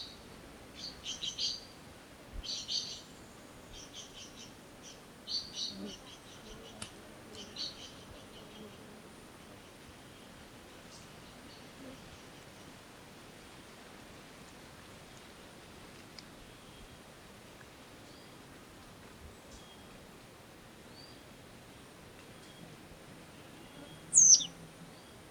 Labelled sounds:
Greenish Elaenia (Myiopagis viridicata)
- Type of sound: call